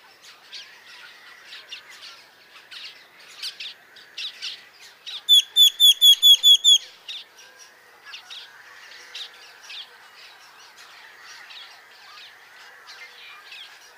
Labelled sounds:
Great-tailed Grackle (Quiscalus mexicanus)